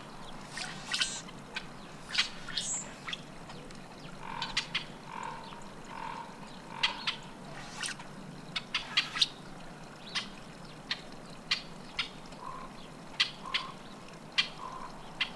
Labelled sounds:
Brewer's Blackbird (Euphagus cyanocephalus)